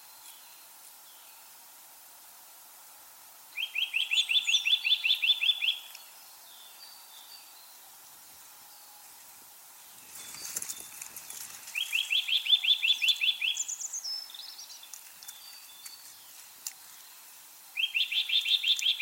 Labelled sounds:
Eurasian Nuthatch (Sitta europaea)
- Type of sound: call